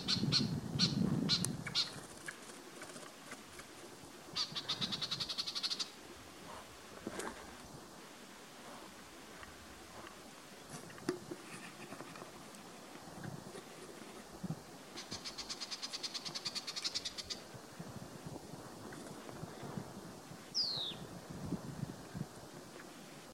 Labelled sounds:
Yemen Warbler (Curruca buryi)
- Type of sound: alarm call